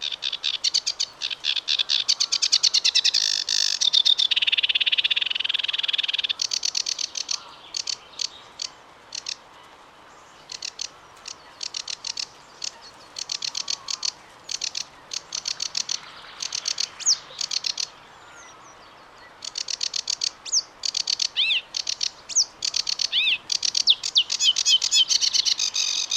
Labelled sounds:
Sedge Warbler (Acrocephalus schoenobaenus)